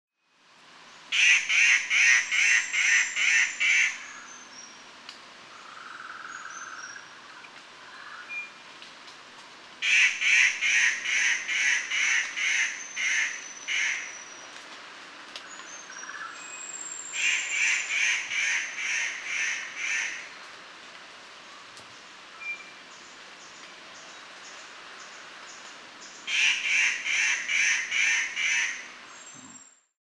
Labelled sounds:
Bornean Treepie (Dendrocitta cinerascens)
- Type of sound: call
- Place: Mount Kinabalu lower slopes, Bukit Ular trail, Sabah, Borneo, Malaysia
- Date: 2017-02-05 12:00